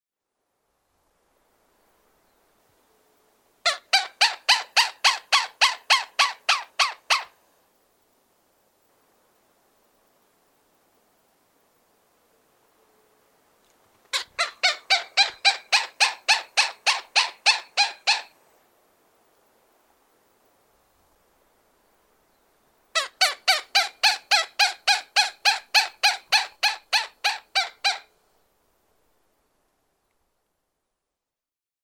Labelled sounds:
Bicolored Hawk (Accipiter bicolor)
- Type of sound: alarm call
- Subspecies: guttifer
- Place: Estancia El Potrero (limite Norte), Gualeguaychu_Entre Rios, Argentina
- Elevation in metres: 55